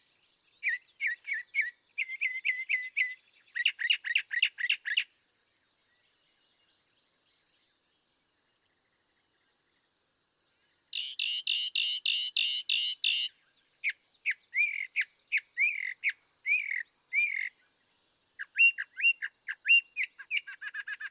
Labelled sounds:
Northern Mockingbird (Mimus polyglottos)